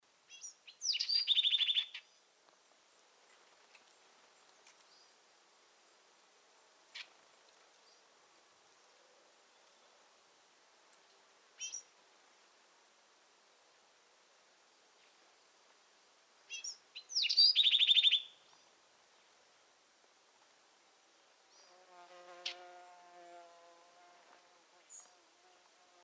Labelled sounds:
Bewick's Wren (Thryomanes bewickii)
- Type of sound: call, song
- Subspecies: eremophilus
- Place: Haiwee Creek, Inyo County, United States
- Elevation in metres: 1500
- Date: 2000-06-15 06:20
- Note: individual No 1 recorded on this date